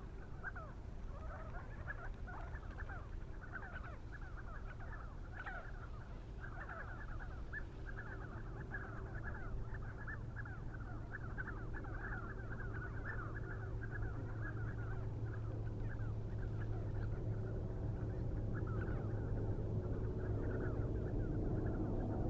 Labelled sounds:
Spotted Sandgrouse (Pterocles senegallus)
- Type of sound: call